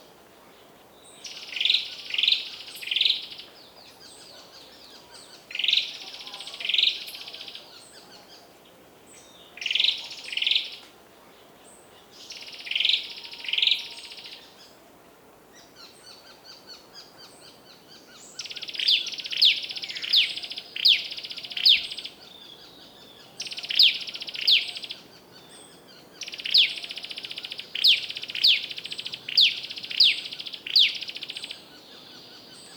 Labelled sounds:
Dark-necked Tailorbird (Orthotomus atrogularis)
- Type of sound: duet, song
- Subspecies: nitidus
- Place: Bang Kachao, Samut Prakan, Thailand
- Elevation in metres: 0
- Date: 2016-07-21 10:13